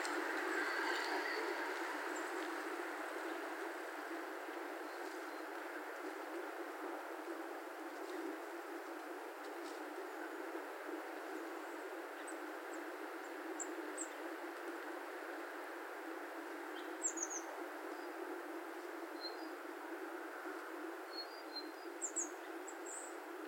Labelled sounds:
Common Blackbird (Turdus merula)
- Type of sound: call